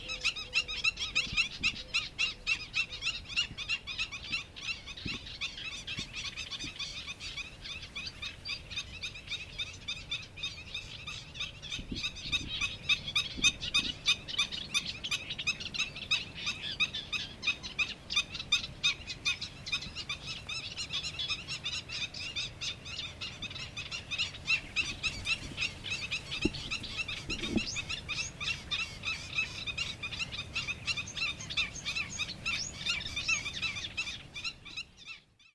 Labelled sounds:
Black-winged Stilt (Himantopus himantopus)